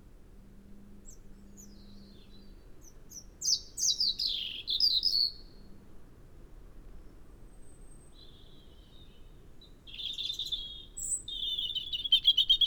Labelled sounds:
European Robin (Erithacus rubecula)
- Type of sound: song